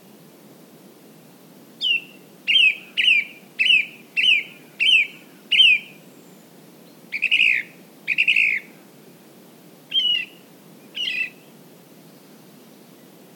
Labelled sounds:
Song Thrush (Turdus philomelos)
- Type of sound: song